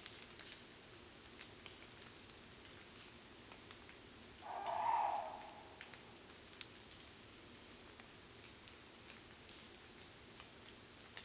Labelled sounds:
Tawny Owl (Strix aluco)